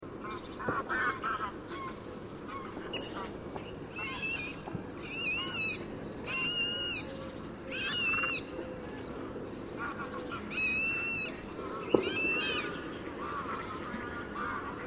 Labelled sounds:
Water Rail (Rallus aquaticus)
- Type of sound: call
- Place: Birieux, La Dombes, Ain, France
- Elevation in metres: 280
- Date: 2018-09-09 09:00